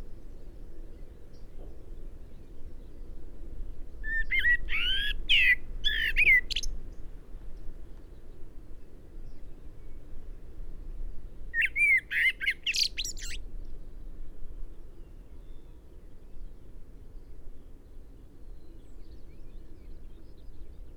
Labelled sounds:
Common Blackbird (Turdus merula)
- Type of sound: song